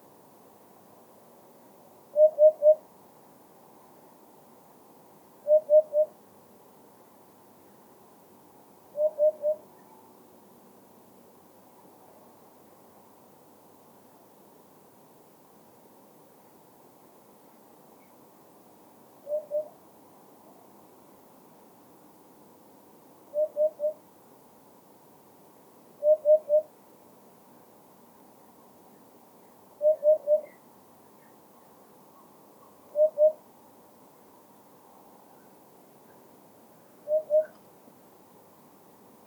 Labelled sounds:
Eurasian Hoopoe (Upupa epops)
- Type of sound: song